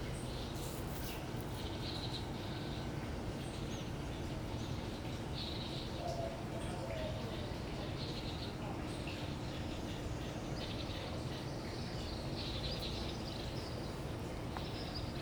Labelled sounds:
Antillean Nighthawk (Chordeiles gundlachii)
- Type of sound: call